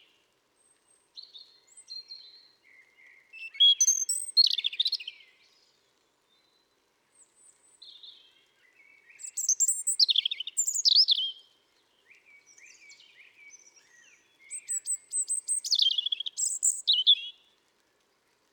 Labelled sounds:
European Robin (Erithacus rubecula)
- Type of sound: song